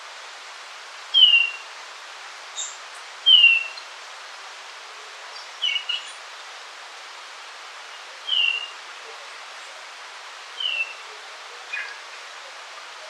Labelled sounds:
Blue-naped Chlorophonia (Chlorophonia cyanea)
- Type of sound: call
- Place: Parque Estadual Lago Azul, Campo Mourão, Paraná, Brazil
- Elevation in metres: 650
- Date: 2020-04-06 10:30